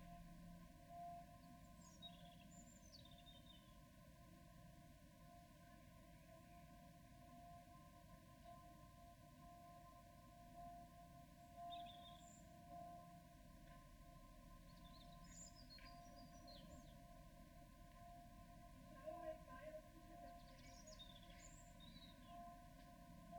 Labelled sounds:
Common Blackbird (Turdus merula)